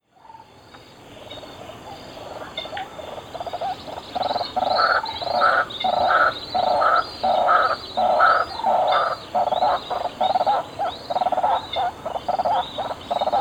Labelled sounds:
White-breasted Waterhen (Amaurornis phoenicurus)
- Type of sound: song
- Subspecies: phoenicurus
- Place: Thai Samakkhi Village, Amphoe Wang Nam Khiao, Chang Wat Nakhon Ratchasima, Thailand
- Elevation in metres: 440
- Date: 2020-10-05 17:34